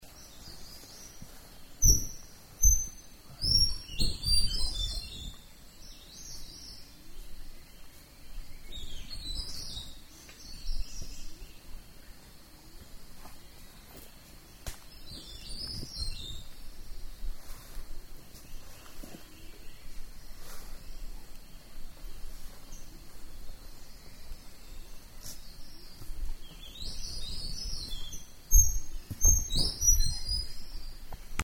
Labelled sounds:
Sulawesi Fantail (Rhipidura teysmanni)
- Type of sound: song
- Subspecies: toradja
- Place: Gunung Ambang, Sulawesi, Indonesia
- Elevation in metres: 1300
- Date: 2011-08-17 09:00